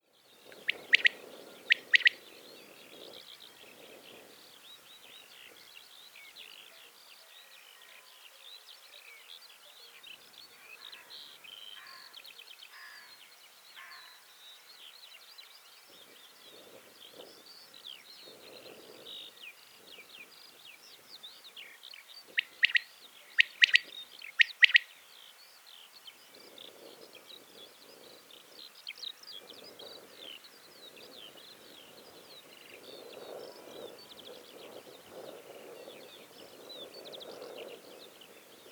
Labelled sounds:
Common Quail (Coturnix coturnix)
- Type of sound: song
- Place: Trizac, Cantal, Auvergne-Rhône-Alpes, France
- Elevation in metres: 1200
- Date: 2017-07-11 08:40
- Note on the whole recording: Same bird as XC397048. High-pass filtered (1000Hz, 12dB)